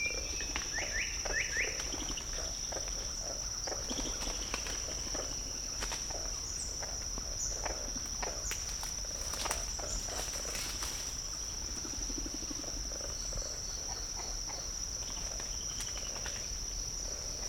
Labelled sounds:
Sumba Green Pigeon (Treron teysmannii)
- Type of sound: call